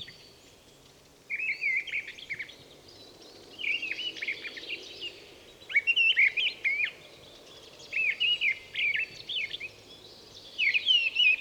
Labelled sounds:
Mistle Thrush (Turdus viscivorus)
- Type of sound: song